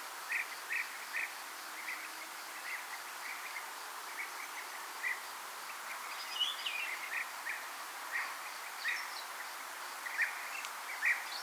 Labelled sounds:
European Bee-eater (Merops apiaster)
- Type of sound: call